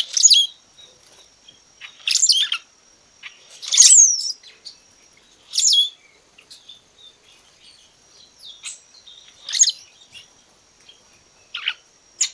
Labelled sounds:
Screaming Cowbird (Molothrus rufoaxillaris)